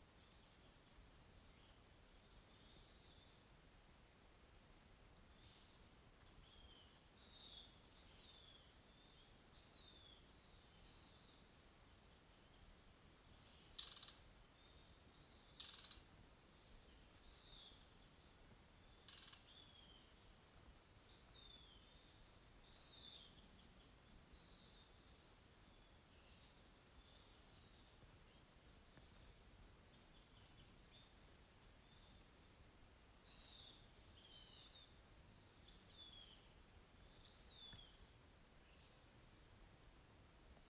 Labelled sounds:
Sinaloa Wren (Thryophilus sinaloa)
- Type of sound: call, song
- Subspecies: cinereus
- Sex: female
- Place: Huachuca Canyon, Cochise County, Arizona, United States
- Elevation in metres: 1800
- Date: 2018-08-05 08:30
- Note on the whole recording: Continued monitoring of an ad. female Sinaloa Wren in upper Huachuca Canyon, Cochise County, Arizona, USA. First, this ad. female bursts into song as she leaves her nest, then gives several "ratchet" calls as she heads into the brush to forage. This individual flew into and out of a woven purse- or basket-like nest. Detailed notes were recorded concerning time in/out of nest, foraging strategy, prey items, vocalizations, etc. No deliveries of food, nesting materials, or anything else observed coming from or going to the nest. Only one bird was found on this date